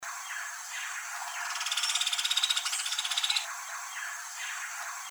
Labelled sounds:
Shiny Cowbird (Molothrus bonariensis)
- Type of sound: call
- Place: Finca San Jorge, Morelia/Caquetá, Colombia
- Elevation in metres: 240
- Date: 2020-10-04 08:30